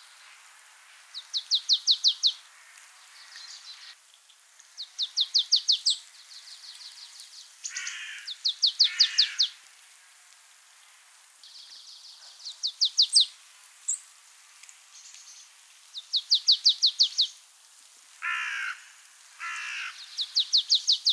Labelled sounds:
Marsh Tit (Poecile palustris)